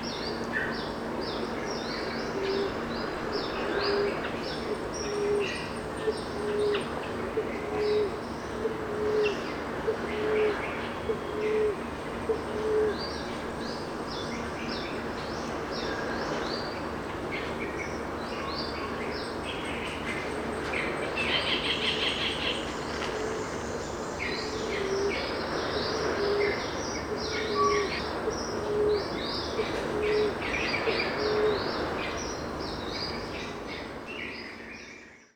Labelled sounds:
Common Emerald Dove (Chalcophaps indica)
- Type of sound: song